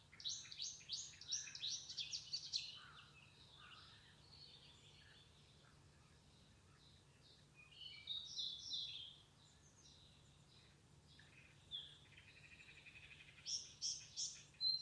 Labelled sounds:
Marsh Warbler (Acrocephalus palustris)
- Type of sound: song